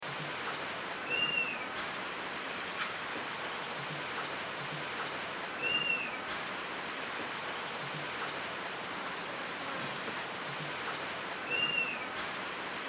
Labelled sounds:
Dusky-capped Flycatcher (Myiarchus tuberculifer)
- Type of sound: call
- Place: Viçosa, Minas Gerais, Brazil
- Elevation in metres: 800
- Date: 2013-02-25 15:00